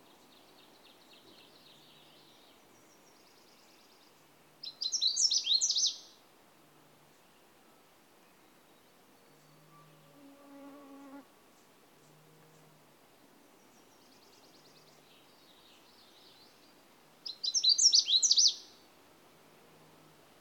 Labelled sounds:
Canada Warbler (Cardellina canadensis)